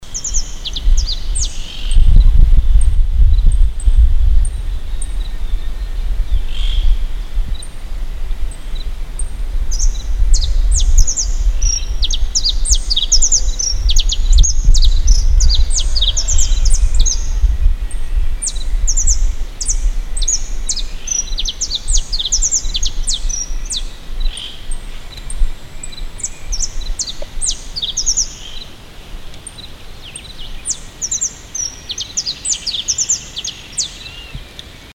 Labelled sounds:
Saffron Finch (Sicalis flaveola)
- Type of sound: song
- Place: San Clemente, Santa María, Córdoba, Argentina
- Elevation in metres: 950
- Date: 2004-12-21 09:30